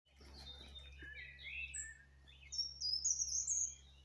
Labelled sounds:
Short-toed Treecreeper (Certhia brachydactyla)
- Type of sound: song
- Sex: male
- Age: adult
- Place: Arrondissement de Chartres (near Champhol), Eure-et-Loir, Centre-Val de Loire, France
- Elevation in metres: 130
- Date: 2021-04-22 18:36
- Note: Même individu que XC692266